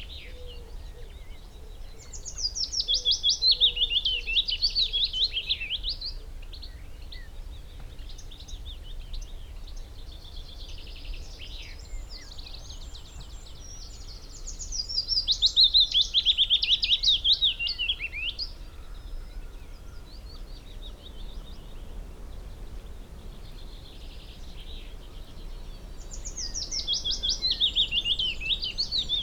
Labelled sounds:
Willow Warbler (Phylloscopus trochilus)
- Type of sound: song